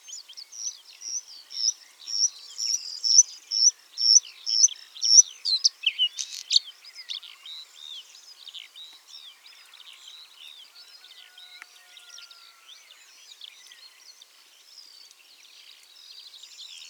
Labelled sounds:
Bluethroat (Luscinia svecica)
- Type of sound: song
- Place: Les Fosses, Deux-Sèvres, Nouvelle-Aquitaine, France
- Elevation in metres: 60
- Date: 2019-05-05 09:00